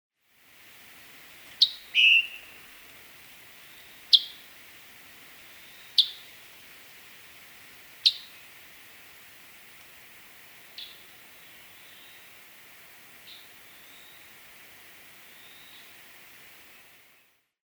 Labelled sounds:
Scarlet Tanager (Piranga olivacea)
- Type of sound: call
- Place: Rice Lake NWR, Aitkin County, Minnesota, United States
- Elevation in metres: 380
- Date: 2011-05-26 18:24